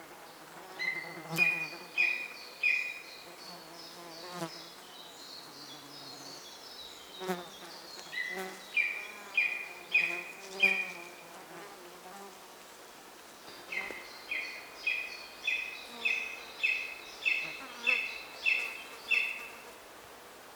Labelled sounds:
Greater Spotted Eagle (Clanga clanga)
- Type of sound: begging call
- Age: juvenile
- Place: Stolinski rajon, Brest Region, Belarus
- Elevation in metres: 130
- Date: 2016-06-30 15:30
- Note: Approximate location. Young bird from the nest